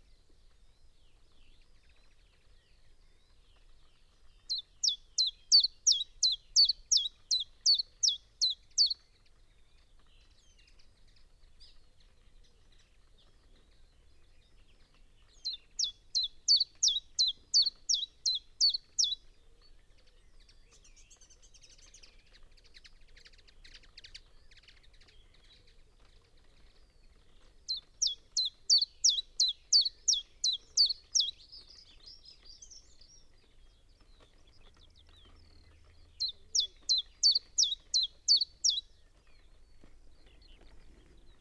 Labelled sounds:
Common Chiffchaff (Phylloscopus collybita)
- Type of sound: song